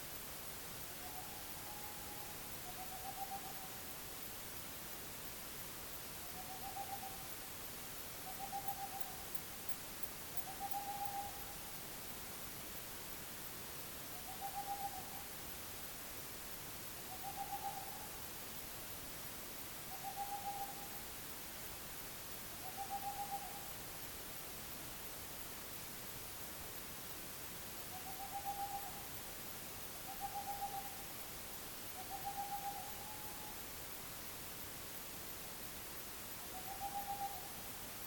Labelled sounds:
Boreal Owl (Aegolius funereus)